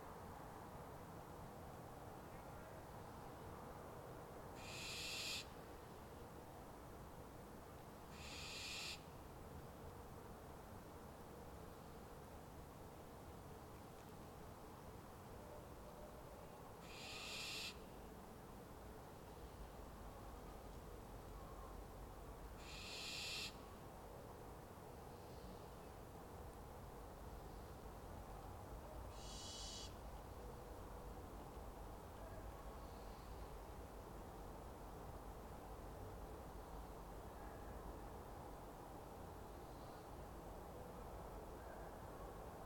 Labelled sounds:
Western Barn Owl (Tyto alba)